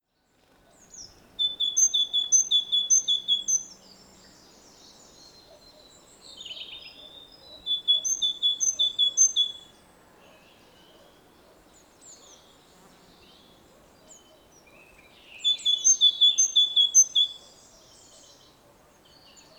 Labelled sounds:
Great Tit (Parus major)
- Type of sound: call, song
- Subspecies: excelsus
- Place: Ain Draham, Jendouba, Tunisia
- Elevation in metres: 650
- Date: 2015-05-13 08:00